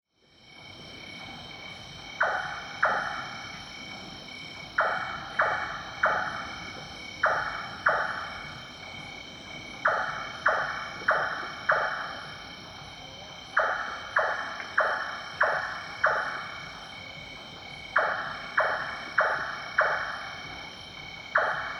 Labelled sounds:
Large-tailed Nightjar (Caprimulgus macrurus)
- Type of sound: song
- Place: Bardiya National Park, Bardiya, Lumbini Province, Nepal
- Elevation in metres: 170
- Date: 2023-02-26 20:00